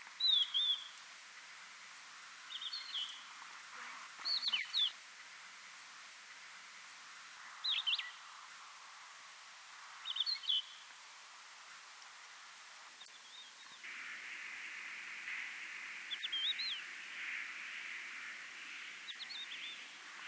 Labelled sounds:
Crested Lark (Galerida cristata)
- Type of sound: flight call, song, In flight, then on ground at end
- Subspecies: carthaginis
- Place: Damia, Province d'Errachidia, Drâa-Tafilalet, Morocco
- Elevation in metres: 850
- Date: 2022-10-12 12:06